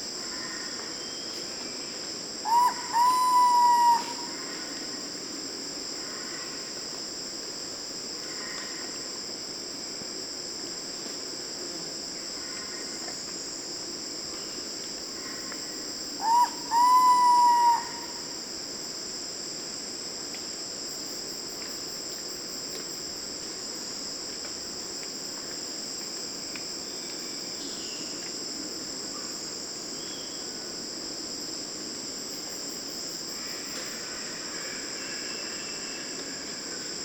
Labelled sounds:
Ivory-breasted Pitta (Pitta maxima)
- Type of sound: song